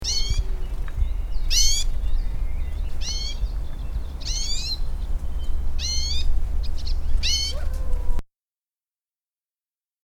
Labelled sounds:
Pine Siskin (Spinus pinus)
- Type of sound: call
- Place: COntadero, Mexico City, Mexico
- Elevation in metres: 2700
- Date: 2010-06-11
- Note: dog at the end of recording